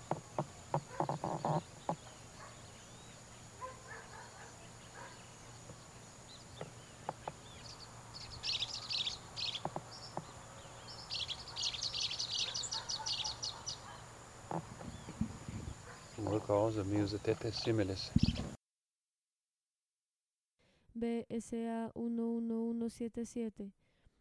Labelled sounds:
Social Flycatcher (Myiozetetes similis)
- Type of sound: song